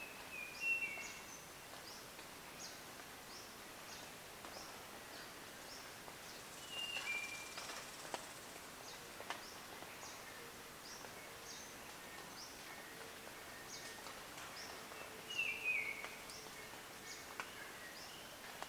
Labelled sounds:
Olive-flanked Ground Robin (Cossypha anomala)
- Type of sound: song
- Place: Dibililo camp, Mafwemiro forest, Mpwapwa, Dodoma Region, Tanzania
- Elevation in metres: 1972
- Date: 2019-06-24 07:13